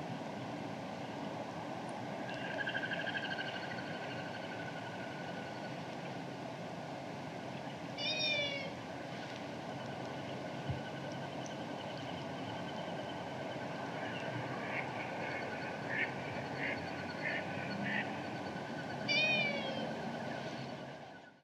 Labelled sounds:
Long-eared Owl (Asio otus)
- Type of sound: song